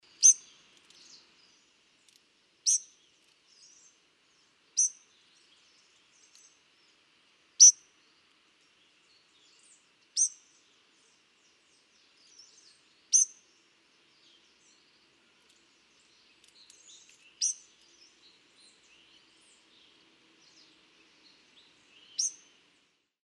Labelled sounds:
Baglafecht Weaver (Ploceus baglafecht)
- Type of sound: call
- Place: Ghion park, Addis Ababa, Ethiopia
- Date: 2015-11-30 7:00